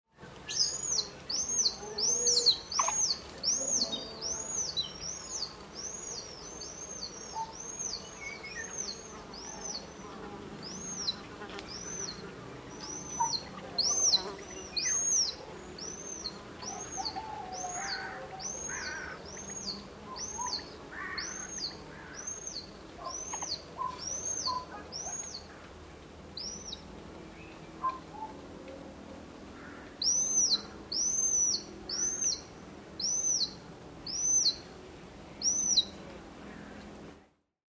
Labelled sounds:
Western Marsh Harrier (Circus aeruginosus)
- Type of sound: begging call, call, flight call
- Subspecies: aeruginosus
- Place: Kiskunhalas, Kiskunhalas District, Bács-Kiskun, Hungary
- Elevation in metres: 130
- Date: 2020-08-13 09:00